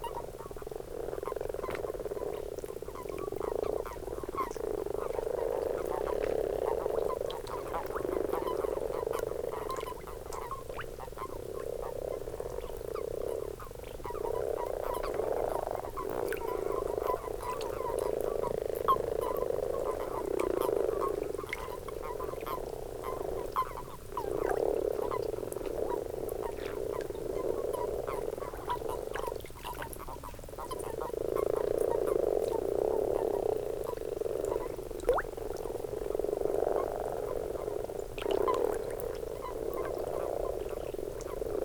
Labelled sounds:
Common Frog (Rana temporaria)
- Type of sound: advertisement call